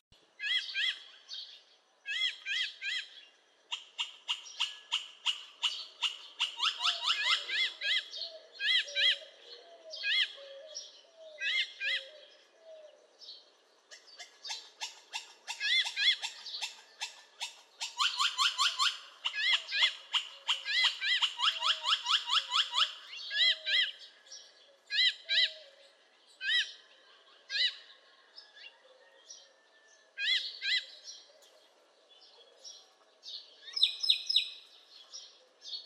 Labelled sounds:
Great-tailed Grackle (Quiscalus mexicanus)